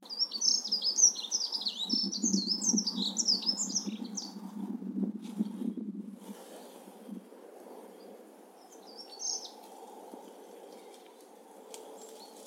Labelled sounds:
Dunnock (Prunella modularis)
- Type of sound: song
- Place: Bobingen / Schwettinger -in Bayern, Germany
- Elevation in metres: 516
- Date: 2021-09-19